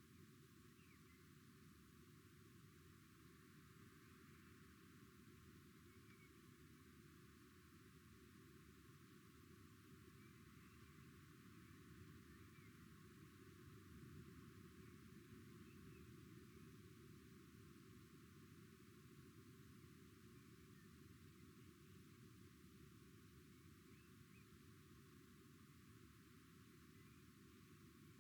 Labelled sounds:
Common Blackbird (Turdus merula)
- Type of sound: dawn song